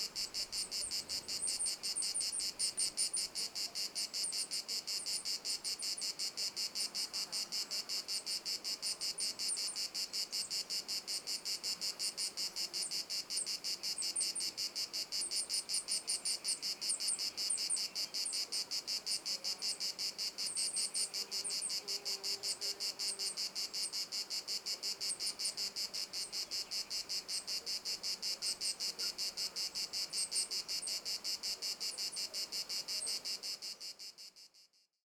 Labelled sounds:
Goldcrest (Regulus regulus)
- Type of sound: call